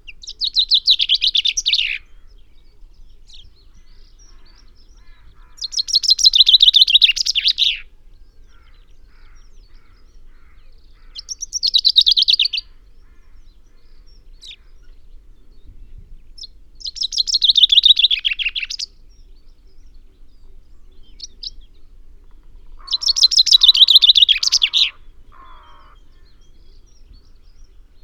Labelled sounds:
Common Chaffinch (Fringilla coelebs)
- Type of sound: song